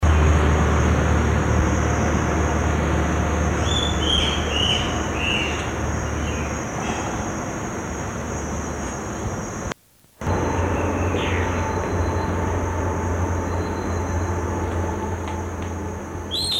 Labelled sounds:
Reddish-winged Bare-eye (Phlegopsis erythroptera)
- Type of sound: call, song
- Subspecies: erythroptera
- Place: Orellana: 'Maxus' road km 37 (27 km SSE Pompeya), Ecuador
- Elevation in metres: 250
- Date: 1994-07-20